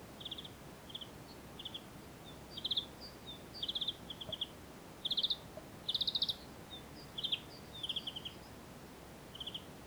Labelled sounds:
European Greenfinch (Chloris chloris)
- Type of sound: call
- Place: Kõima, Pärnu City, Pärnu County, Estonia
- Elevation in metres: 30
- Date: 2024-03-19 06:30
- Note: Noise reduction